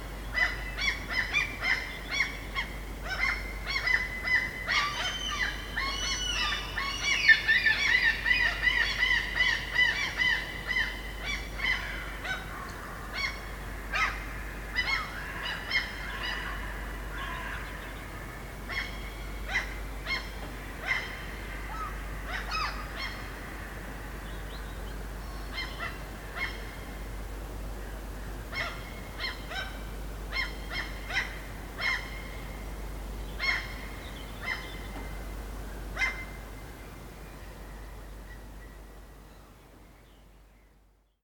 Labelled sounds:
Common Gull (Larus canus)